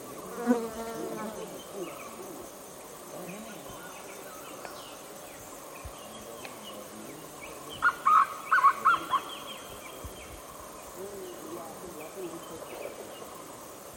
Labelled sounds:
Grey Junglefowl (Gallus sonneratii)
- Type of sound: song